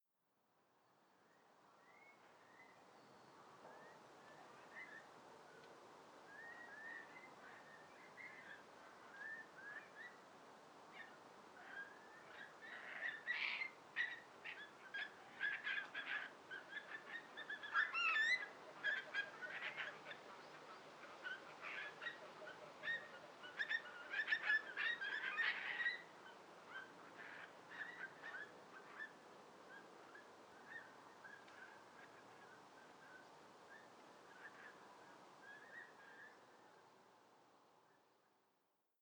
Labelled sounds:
Eurasian Curlew (Numenius arquata)
- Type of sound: flight call
- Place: Arnhem, Arnhem, Gelderland, Netherlands
- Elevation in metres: 10
- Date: 2017-09-11 05:03